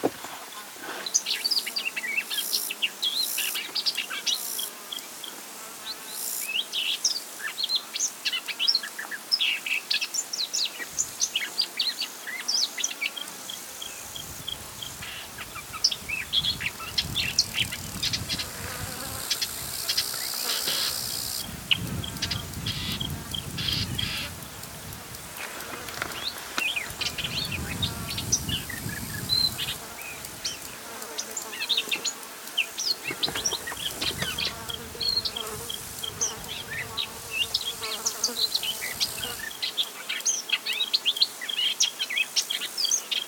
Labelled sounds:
Common Whitethroat (Curruca communis)
- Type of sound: song
- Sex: male
- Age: adult
- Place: JB Marks Local Municipality (near Potchefstroom), Southern DC, North West, South Africa
- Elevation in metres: 1400
- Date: 2021-03-05 10:00
- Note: This bird was in the only tree in the middle of a very dry arid area. Perhaps on migration up North?